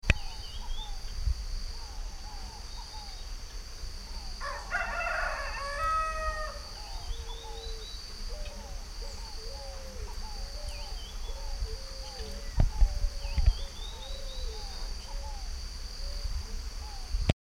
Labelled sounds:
Scaled Dove (Columbina squammata)
- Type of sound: call
- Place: Iporá, State of Goiás, Brazil
- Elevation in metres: 600
- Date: 2013-06-29 09:27
- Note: Specimen in the background was calling in an altered riparian forest